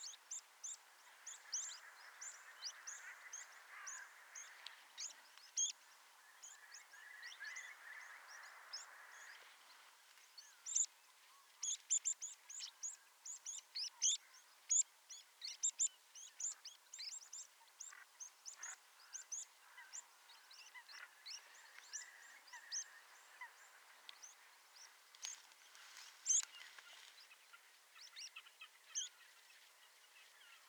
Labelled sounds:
European Rock Pipit (Anthus petrosus)
- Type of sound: flight call